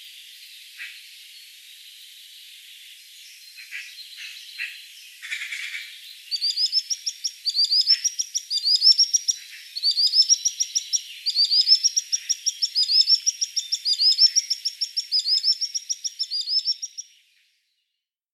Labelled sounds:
Common Sandpiper (Actitis hypoleucos)
- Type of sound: song